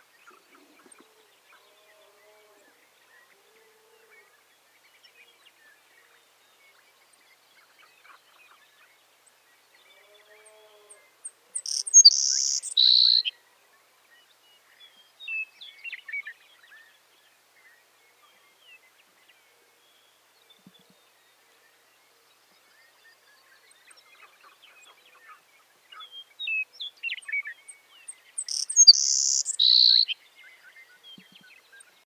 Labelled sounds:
Savannah Sparrow (Passerculus sandwichensis)
- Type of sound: song